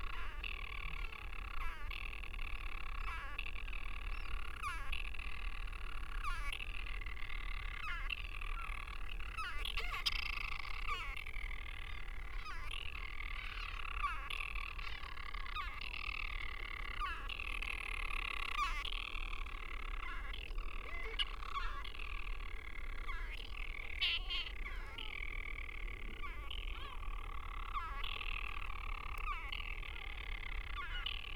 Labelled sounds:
European Storm Petrel (Hydrobates pelagicus)
- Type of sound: song